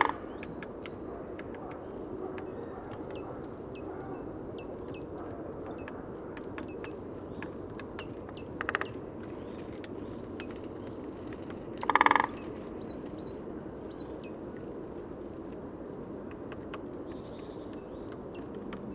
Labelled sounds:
Great Spotted Woodpecker (Dendrocopos major)
- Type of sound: drumming